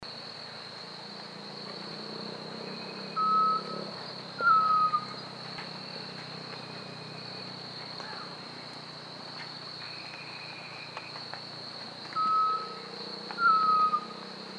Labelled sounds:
Mindanao Scops Owl (Otus mirus)
- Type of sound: song
- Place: New Bataan, Compostela Valley, Davao Region, Philippines
- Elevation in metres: 1100
- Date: 2020-02-15 04:43